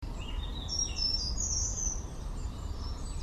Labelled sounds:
Short-toed Treecreeper (Certhia brachydactyla)
- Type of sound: song
- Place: Margem do Rio Minho, Vila Nova de Cerveira, Viana do Castelo, Portugal
- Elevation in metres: 20
- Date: 2018-06-23 06:32